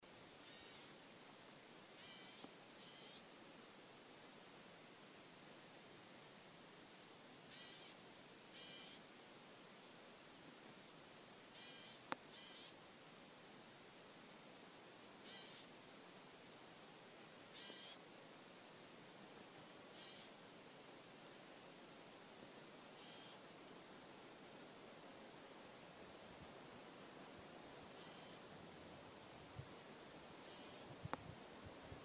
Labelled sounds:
Black-capped Gnatcatcher (Polioptila nigriceps)
- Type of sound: call
- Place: Montosa Canyon, Santa Rita Mtns, Santa Cruz County, Arizona, United States
- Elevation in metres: 1300
- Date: 2014-01-03 14:38
- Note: Wheezy call notes from bird moving through shrub understory. Recorded with iPhone, signal amplified several dB